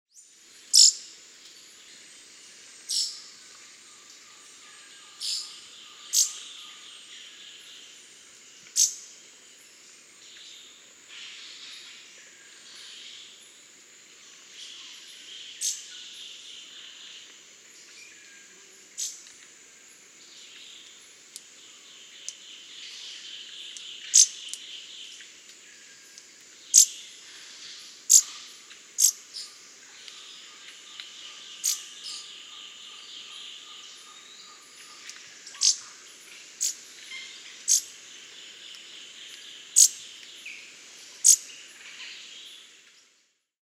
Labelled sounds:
Yellow-green Grosbeak (Caryothraustes canadensis)
- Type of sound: call
- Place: Mozeskreek area, W Suriname, Suriname
- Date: 2014-03-11 10:30